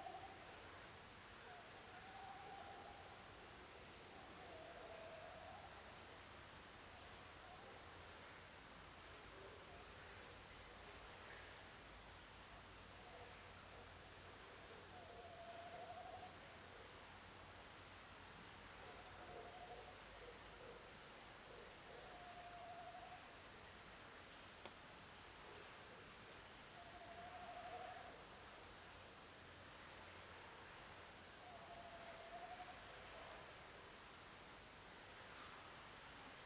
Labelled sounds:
Tawny Owl (Strix aluco)